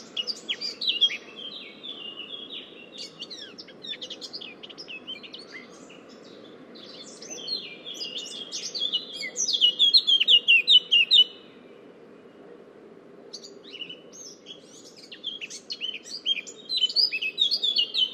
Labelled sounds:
Eurasian Blackcap (Sylvia atricapilla)
- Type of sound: song